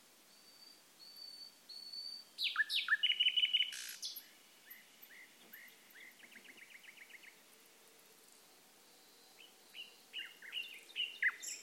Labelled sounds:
Common Nightingale (Luscinia megarhynchos)
- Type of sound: song